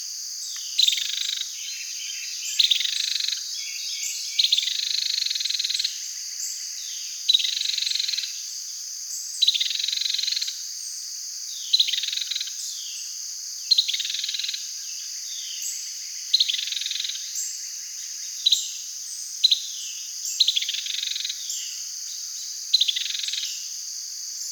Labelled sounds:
Carolina Wren (Thryothorus ludovicianus)
- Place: Hendrix Habitat - Fairview, Williamson County, Tennessee, United States
- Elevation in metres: 260
- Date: 2020-08-09 06:00